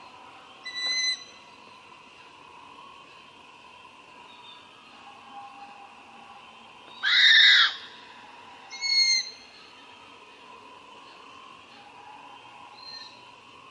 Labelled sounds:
Striped Owl (Asio clamator)
- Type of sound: call